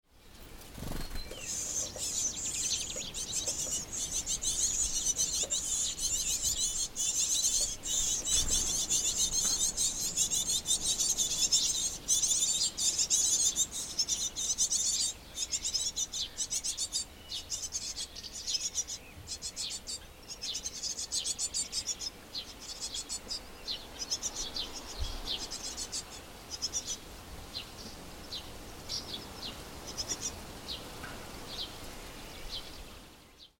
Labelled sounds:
Great Tit (Parus major)
- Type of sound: begging call
- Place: Viraksaare, Paide Parish, Järva County, Estonia
- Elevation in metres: 70
- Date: 2014-06-02 14:00
- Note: Chicks in nestbox, adults feeding